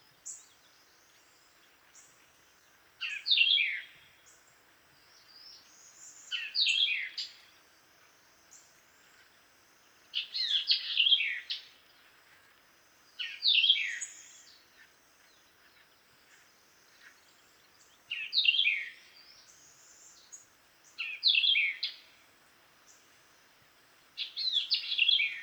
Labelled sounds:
White-eyed Vireo (Vireo griseus)
- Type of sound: song